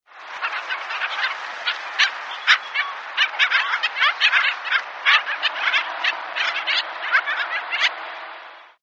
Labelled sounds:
Black Skimmer (Rynchops niger)
- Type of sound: song
- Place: Chile Arica, I Region, Chile
- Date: 2001-07-27